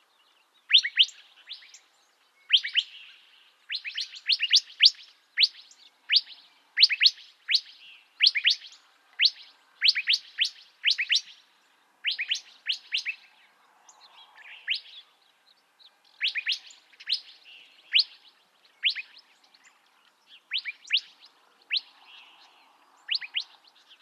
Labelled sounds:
Curve-billed Thrasher (Toxostoma curvirostre)
- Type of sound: call